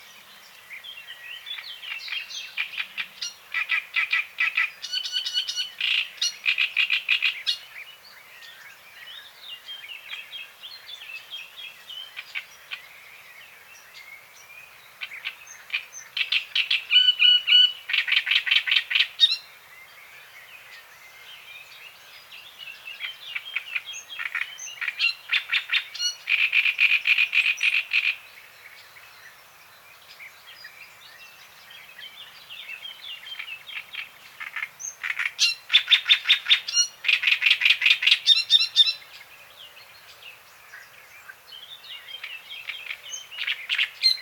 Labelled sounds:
Great Reed Warbler (Acrocephalus arundinaceus)
- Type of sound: song
- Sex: male
- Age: adult
- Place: Zagreb, City of Zagreb, Croatia
- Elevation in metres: 110
- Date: 2023-05-31 17:30